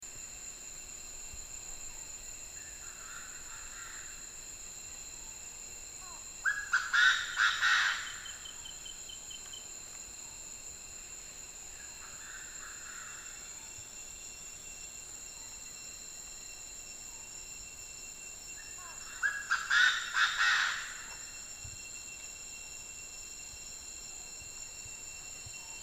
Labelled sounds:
Chinese Francolin (Francolinus pintadeanus)
- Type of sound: song
- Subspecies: phayrei
- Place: Sangkrous Preychheu Community Forest, Cambodia
- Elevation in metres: 60
- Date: 2010-11-12 18:36